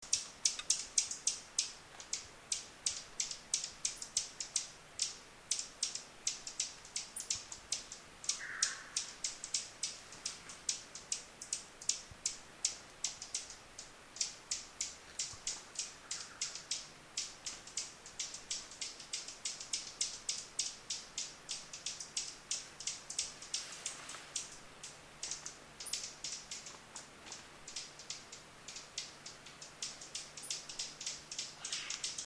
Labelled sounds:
Patagonian Sierra Finch (Phrygilus patagonicus)
- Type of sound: call
- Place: Parque Oncol, Los Ríos, Chile
- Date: 2012-08-04 11:00